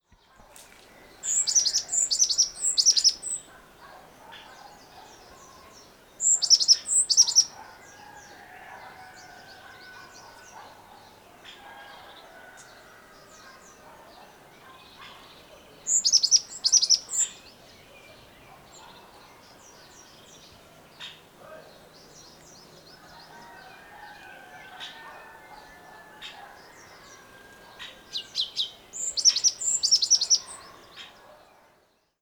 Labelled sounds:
African Blue Tit (Cyanistes teneriffae)
- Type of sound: song
- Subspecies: ultramarinus
- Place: Ain Soltane, Ghardimaou, Gouvernorat de Jendouba, Tunisia
- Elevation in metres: 750
- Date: 2015-05-14 17:00